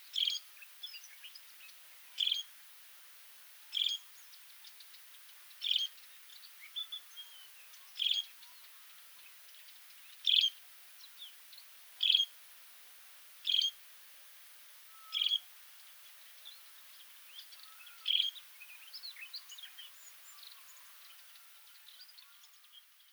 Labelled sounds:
Great Grey Shrike (Lanius excubitor)
- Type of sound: song